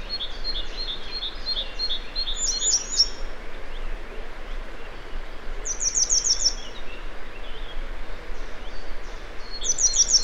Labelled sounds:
Grey Wagtail (Motacilla cinerea)
- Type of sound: song